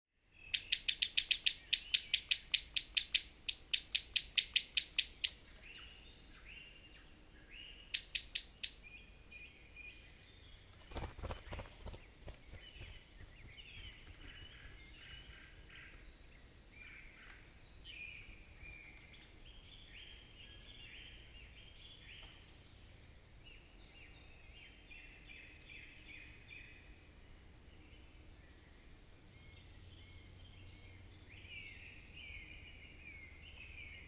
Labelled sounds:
Common Blackbird (Turdus merula)
- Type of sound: evening alarm
- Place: Belvis, Aude, Occitanie, France
- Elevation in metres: 1000
- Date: 2023-04-09 20:25
- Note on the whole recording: dcr302 + stereo clippy em172